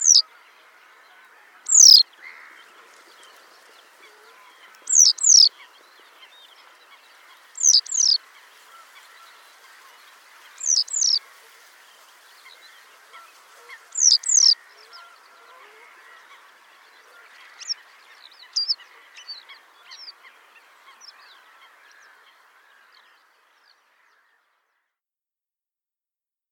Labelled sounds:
Western Yellow Wagtail (Motacilla flava)